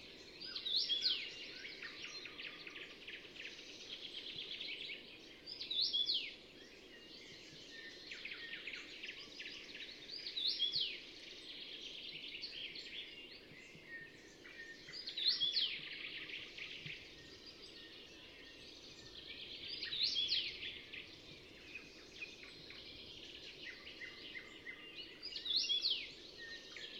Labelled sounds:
Common Rosefinch (Carpodacus erythrinus)
- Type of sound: song